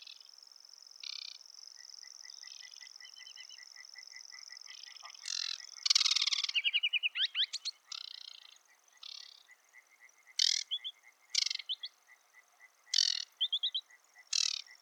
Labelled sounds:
Aquatic Warbler (Acrocephalus paludicola)
- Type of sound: song